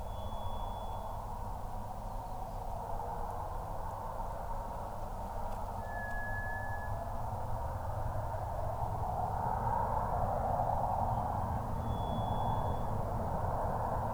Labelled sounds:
White's Thrush (Zoothera aurea)
- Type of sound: song